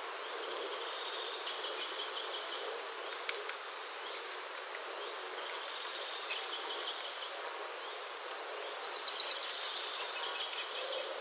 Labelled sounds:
Yellowhammer (Emberiza citrinella)
- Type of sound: song